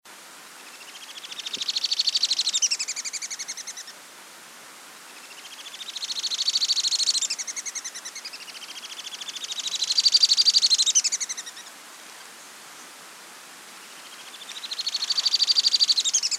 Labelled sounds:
Black-throated Thistletail (Asthenes harterti)
- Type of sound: song
- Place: Corani, Chapare, Cochabamba, Bolivia
- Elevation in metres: 3300
- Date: 2021-02-23 17:00
- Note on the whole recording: DCB 829-2